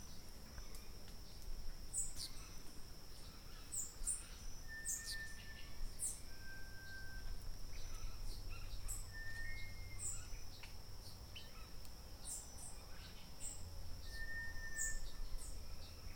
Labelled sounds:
Sunbittern (Eurypyga helias)
- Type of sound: song